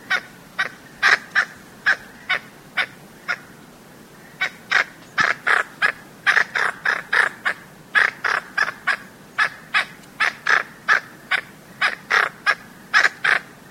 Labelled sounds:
Blue-banded Toucanet (Aulacorhynchus coeruleicinctis)
- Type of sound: Song